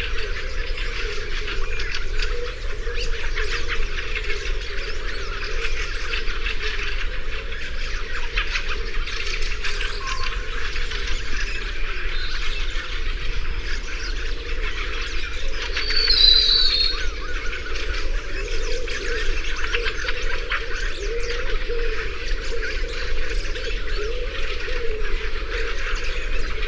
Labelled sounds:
Fieldfare (Turdus pilaris)